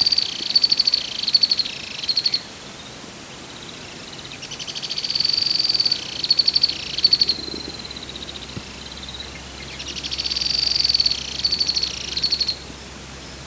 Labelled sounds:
Rusty-vented Canastero (Asthenes dorbignyi)
- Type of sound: dawnsong